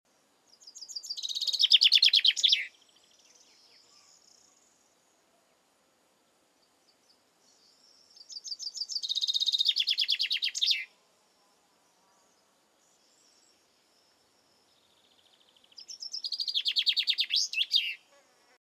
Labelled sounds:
Common Chaffinch (Fringilla coelebs)
- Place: São Facundo, Abrantes, Portugal
- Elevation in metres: 250
- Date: 2012-05-06 10:30